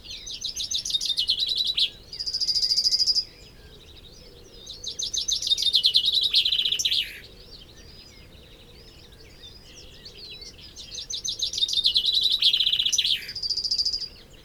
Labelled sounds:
Common Chaffinch (Fringilla coelebs)
- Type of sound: song